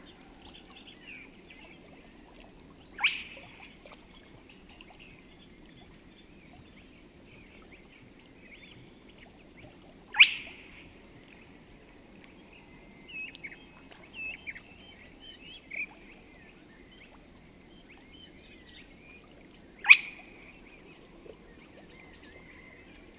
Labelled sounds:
Spotted Crake (Porzana porzana)
- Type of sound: song